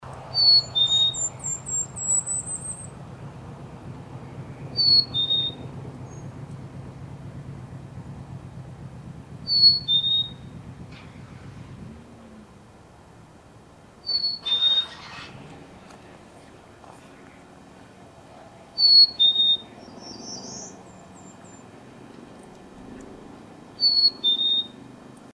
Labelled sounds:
Black-capped Chickadee (Poecile atricapillus)
- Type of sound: song
- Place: United States New Found Gap, North Carolina, United States
- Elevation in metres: 1500
- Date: 2013-05-25 09:30